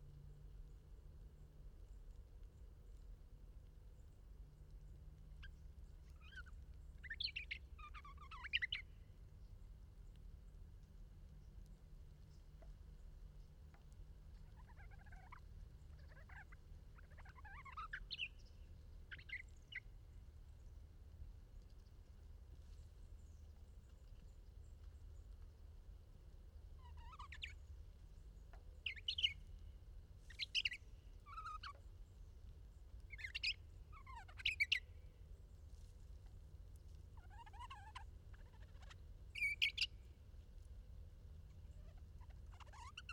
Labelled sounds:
Manchurian Bush Warbler (Horornis canturians)